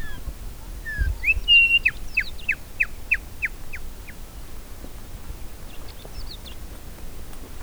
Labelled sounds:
Lesser Hoopoe-Lark (Alaemon hamertoni)
- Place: Tuuyo Plain, Somaliland, Somalia
- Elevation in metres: 1000
- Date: 2011-05-03 15:00
- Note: Recording edited for length and lightly amplified in Audacity. No prior recordings of this species in eBird or in Xeno-Canto. Found in my archive as I was listening my way through recordings made in Somaliland on a three-day trip with Abdi Jama, guide, naturalist and safari operator based in Hargeisa. This recording is added here (and in eBird) with UNCERTAINTY. On the audio slate for this cut, recorded moments later, I say "We THINK this is Lesser Hoopoe-Lark." This suggests to me that we DID NOT see the bird singing. We did, however, observe Lesser Hoopoe Lark more or less contemporaneously at this location, one of the few known locations for this little-observed species